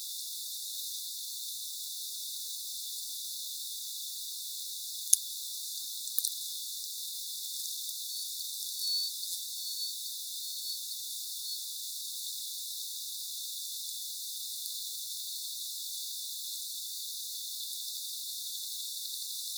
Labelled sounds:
Upland Pipit (Anthus sylvanus)
- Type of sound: song